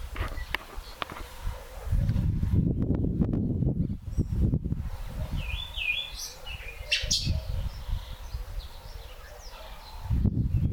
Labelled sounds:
Karoo Thrush (Turdus smithi)
- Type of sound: call